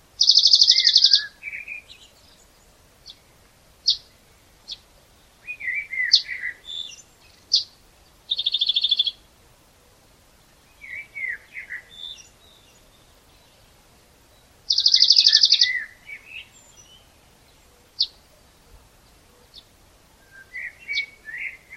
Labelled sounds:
Eastern Bonelli's Warbler (Phylloscopus orientalis)